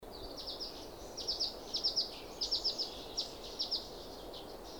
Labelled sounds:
Violet-green Swallow (Tachycineta thalassina)
- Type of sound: flight call
- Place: Observatorio area, Sierra San Pedro Martir, Baja California, Mexico
- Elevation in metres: 2500
- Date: 2006-05-10